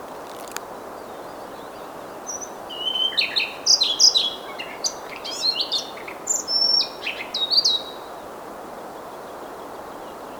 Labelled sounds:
Siberian Rubythroat (Calliope calliope)